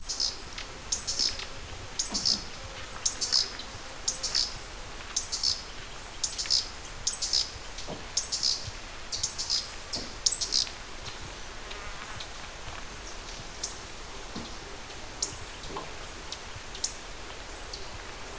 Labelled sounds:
Lesser Violetear (Colibri cyanotus)
- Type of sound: song
- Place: San Isidro lodge, Napo, Ecuador
- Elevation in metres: 1800
- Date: 2006-02-12 16:00